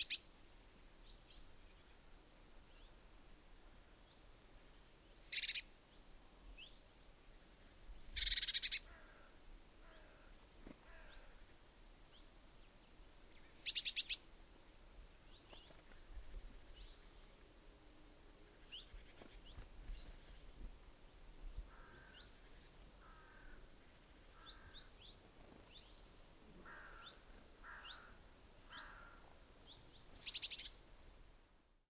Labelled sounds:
Eurasian Blue Tit (Cyanistes caeruleus)
- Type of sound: call